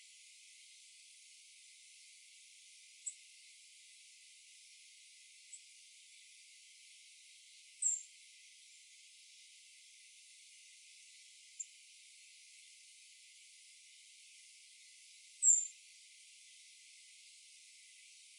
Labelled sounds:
Eurasian Treecreeper (Certhia familiaris)
- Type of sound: call